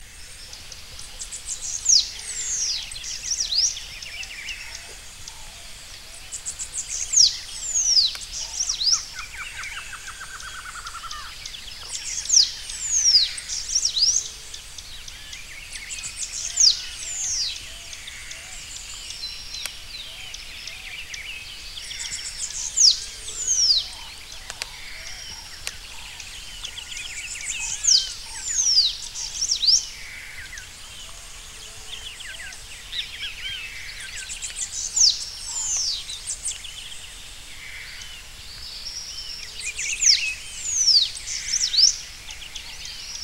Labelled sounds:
Bananaquit (Coereba flaveola)
- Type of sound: song
- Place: West of Jeremoabo, Bahia, Brazil
- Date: 2004-01-25 07:00
- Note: ID certainty 100%. (Archiv. tape 301 side A track 38 seq. A)